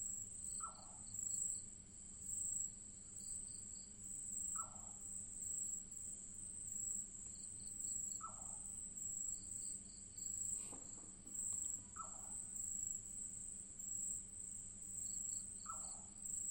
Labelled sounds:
Jerdon's Nightjar (Caprimulgus atripennis)
- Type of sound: call